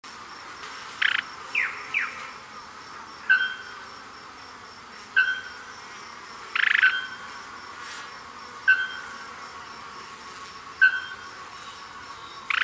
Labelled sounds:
Small-headed Elaenia (Elaenia sordida)
- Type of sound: st3 trill
- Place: Reserva Volta Velha, Itapoá, SC, Brazil
- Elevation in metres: 0
- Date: 2002-08-29 07:51
- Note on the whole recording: Low restinga scrub